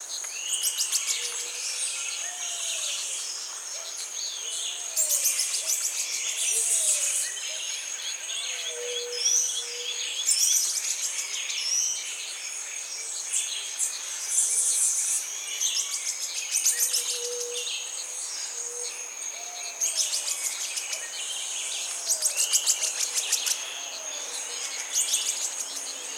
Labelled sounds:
Rufous-breasted Hermit (Glaucis hirsutus)
- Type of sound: call
- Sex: female, male
- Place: near Arnos Vale, Tobago, Trinidad & Tobago
- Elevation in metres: 30
- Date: 2013-05-09 06:30
- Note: pair near nest